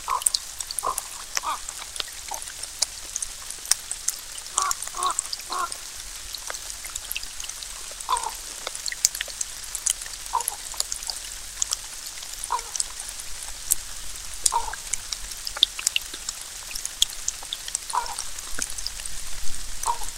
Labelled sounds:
Northern Raven (Corvus corax)
- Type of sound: call